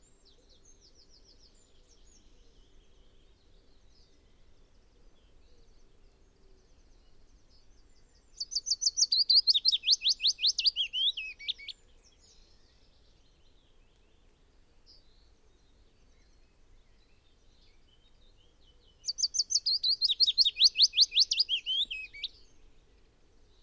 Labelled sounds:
Willow Warbler (Phylloscopus trochilus)
- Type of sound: song